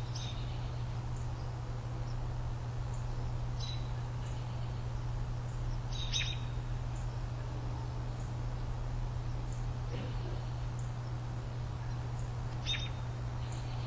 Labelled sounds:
American Robin (Turdus migratorius)
- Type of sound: call